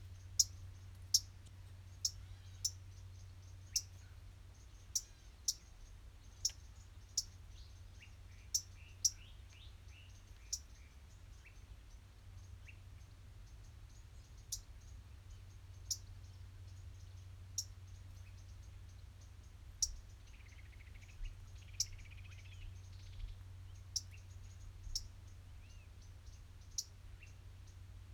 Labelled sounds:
MacGillivray's Warbler (Geothlypis tolmiei)
- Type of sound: call
- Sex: female
- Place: Sima de las Cotorras, Ocozocoautla de Espinosa, Chiapas, Mexico
- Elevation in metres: 850
- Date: 2017-10-30 07:00